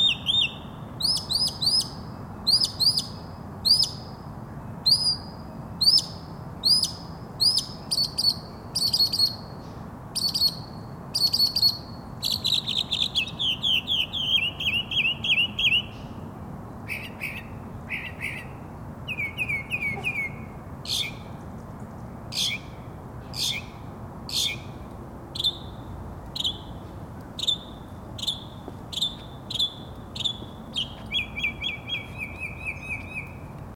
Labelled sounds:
Northern Mockingbird (Mimus polyglottos)
- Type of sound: song